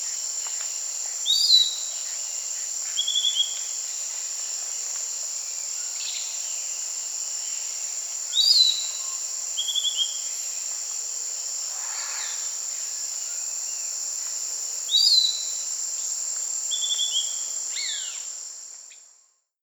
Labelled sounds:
Piratic Flycatcher (Legatus leucophaius)
- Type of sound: song
- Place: Reserva Natural Palmarí, Rio Javarí, AM, Brazil
- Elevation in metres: 80
- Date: 2018-09-25 10:30